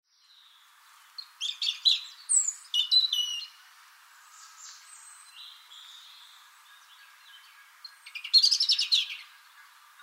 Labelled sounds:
European Robin (Erithacus rubecula)
- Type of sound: song
- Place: Clingendael Sterrebos e.o, Wassenaar, ZH, Netherlands
- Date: 2013-04-02 21:25
- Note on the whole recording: Evening song. Because he was closer than I thought the sound is sometimes slightly clipped. Volume reduced